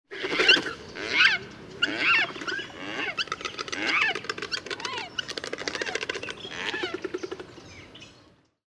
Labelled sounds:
Marabou Stork (Leptoptilos crumenifer)
- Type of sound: call
- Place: Lake Awassa, Ethiopia
- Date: 2015-12-17 10:00